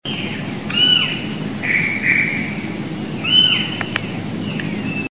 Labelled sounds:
Banded Woodpecker (Chrysophlegma miniaceum)
- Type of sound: song
- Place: Central Catchment, Singapore
- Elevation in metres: 5
- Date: 2012-10-13 6:30